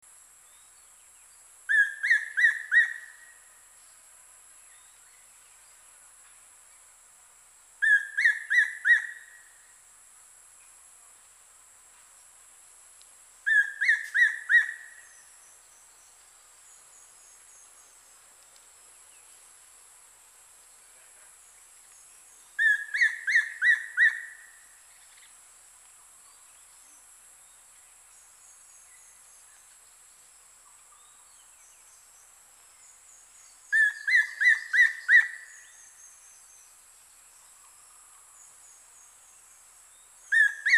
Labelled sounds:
Coquerel's Coua (Coua coquereli)
- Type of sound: call
- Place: Ampijoroa Station, Ankarafonsika NP, Mahajanga Prov., Madagascar
- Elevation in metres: 100
- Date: 2011-10-30